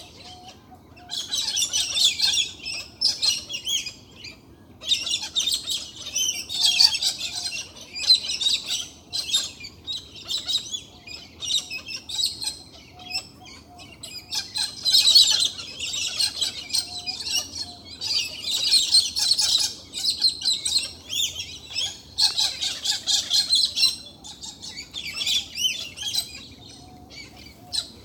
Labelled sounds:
Galah (Eolophus roseicapilla)
- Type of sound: call